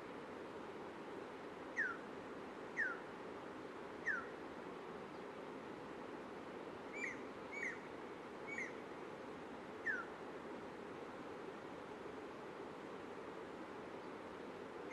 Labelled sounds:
Scarlet-rumped Cacique (Cacicus microrhynchus)